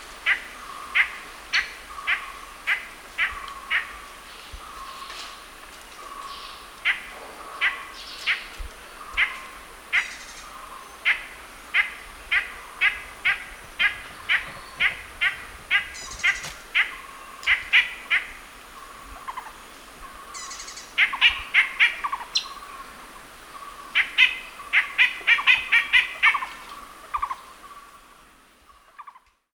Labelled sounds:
White-throated Bulbul (Alophoixus flaveolus)